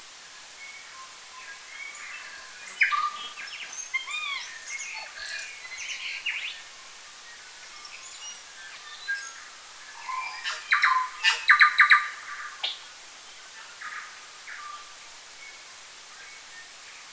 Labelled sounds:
Tui (Prosthemadera novaeseelandiae)
- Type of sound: song
- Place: Stewart Island / Rakiura (near Oban), Southland District, Southland, New Zealand
- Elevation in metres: 30
- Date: 2012-01-06 05:30
- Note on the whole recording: Edirol R09 - Senneheiser ME66